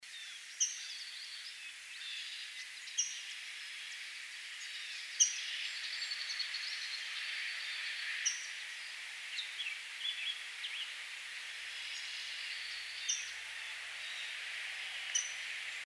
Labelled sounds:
Rose-breasted Grosbeak (Pheucticus ludovicianus)
- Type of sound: call
- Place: Paint Creek Trail--Adams to Kern, Oakland County, Michigan, United States
- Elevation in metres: 280
- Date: 2016-05-10 08:00